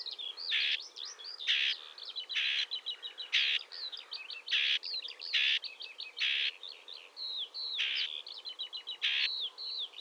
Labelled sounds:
Common Whitethroat (Curruca communis)